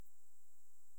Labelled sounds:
Dark Bush-cricket (Pholidoptera griseoaptera)
- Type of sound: calling song
- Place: Vaals, Vijlen, Groenenweg, Netherlands
- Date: 2017-09-16 00:00